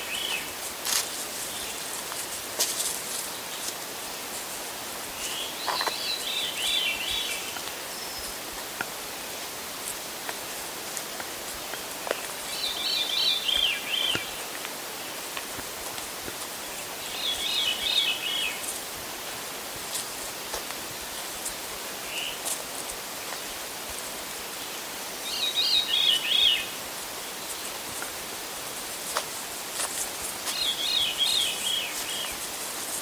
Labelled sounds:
Veery (Catharus fuscescens)
- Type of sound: song